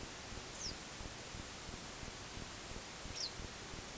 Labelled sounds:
Western Yellow Wagtail (Motacilla flava)
- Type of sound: nocturnal flight call
- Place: Arrondissement de Saumur (near Antoigné), Maine-et-Loire, Pays de la Loire, France
- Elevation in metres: 50
- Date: 2023-09-06 21:36